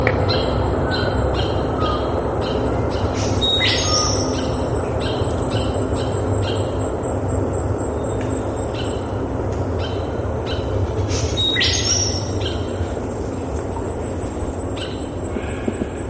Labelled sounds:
White-bellied Thicket Fantail (Rhipidura leucothorax)
- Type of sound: song
- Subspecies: leucothorax
- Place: Amamapare, Freeport, Papua, Indonesia
- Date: 2002-04-18 08:05